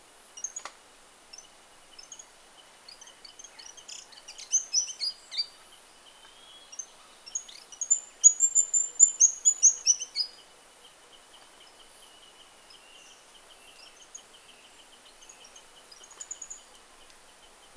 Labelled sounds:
Rufous Fantail (Rhipidura rufifrons)
- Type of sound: song